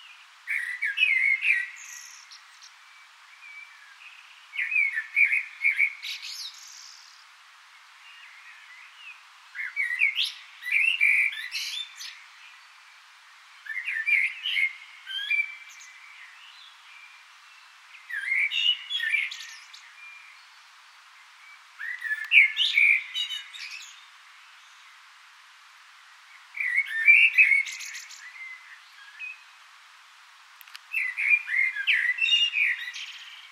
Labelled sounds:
Common Blackbird (Turdus merula)
- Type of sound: song